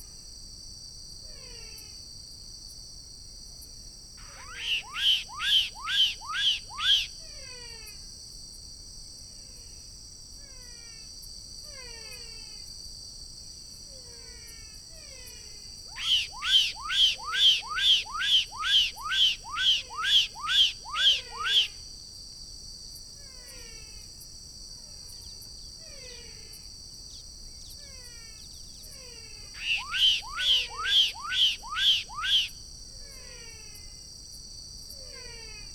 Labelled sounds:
Black-capped Donacobius (Donacobius atricapilla)
- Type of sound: song